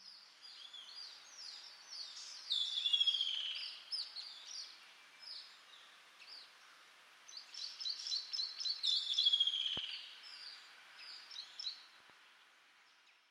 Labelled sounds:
Woodland Kingfisher (Halcyon senegalensis)
- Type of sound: call, song
- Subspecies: fuscopileus
- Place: Quartier Hippodrome, Yaoundé, Cameroon
- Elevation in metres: 700
- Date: 2014-12-14 12:00